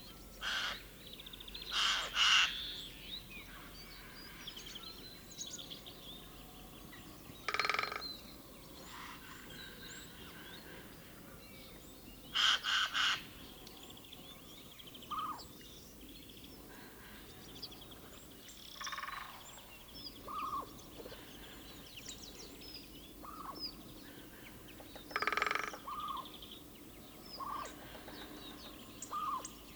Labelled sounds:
Eurasian Jay (Garrulus glandarius)